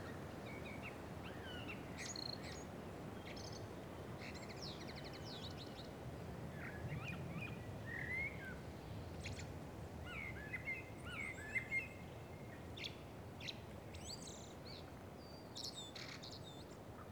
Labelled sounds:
Common Blackbird (Turdus merula)
- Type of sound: song